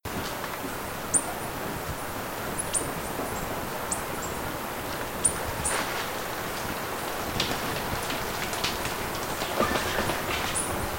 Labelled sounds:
Blue-and-black Tanager (Tangara vassorii)
- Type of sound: call
- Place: Cajamarca, Tolima, Colombia
- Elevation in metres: 3400
- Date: 2013-03-19 10:30
- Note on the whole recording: Ref OHM 285